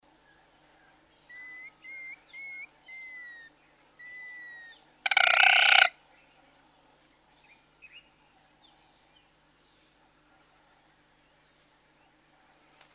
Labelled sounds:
African Broadbill (Smithornis capensis)
- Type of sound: song
- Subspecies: conjunctus
- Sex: male
- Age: adult
- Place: TIME + TIDE MCHENJA CAMP, Lundazi, Eastern Province, Zambia
- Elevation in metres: 550
- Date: 1968-11-25 06:30